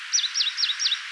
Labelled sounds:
Dusky Warbler (Phylloscopus fuscatus)
- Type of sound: song
- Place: Baikal Ringing Station, Tankhoy, Irkutsk, Russian Federation
- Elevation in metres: 440
- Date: 2018-06-10 06:02